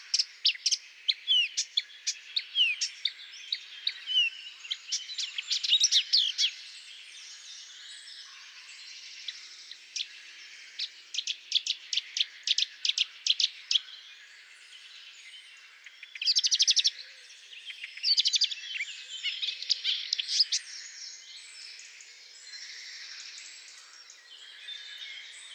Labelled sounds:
Marsh Warbler (Acrocephalus palustris)